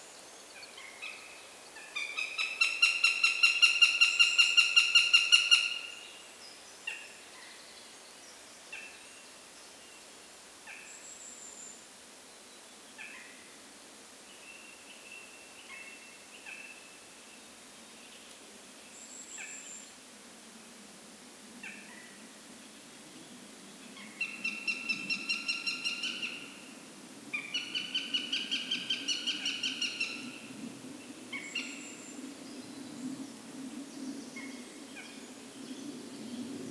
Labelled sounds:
Northern Goshawk (Accipiter gentilis)
- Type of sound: song
- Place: Gazeran, Yvelines, Île-de-France, France
- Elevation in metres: 180
- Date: 2021-02-13 08:00